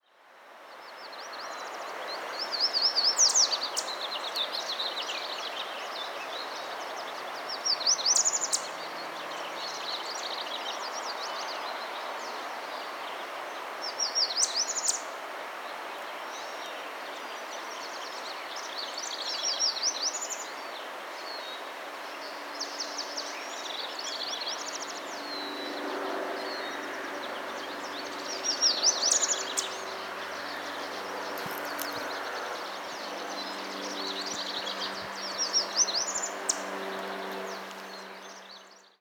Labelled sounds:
American Yellow Warbler (Setophaga aestiva)
- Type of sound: song
- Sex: male
- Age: adult
- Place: Old St Vrain Rd, Boulder Cty, CO, United States
- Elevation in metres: 1700
- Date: 2020-05-17 8:20
- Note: Natural vocalization from a Cottonwood